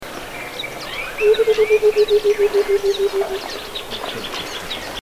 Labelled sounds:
Burchell's Coucal (Centropus burchellii)
- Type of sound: song
- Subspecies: fasciipygialis
- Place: Malawi - Luwawa Forest Lodge area, Mzimba, Northern Region, Malawi
- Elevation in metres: 1600
- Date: 2015-11-28 08:10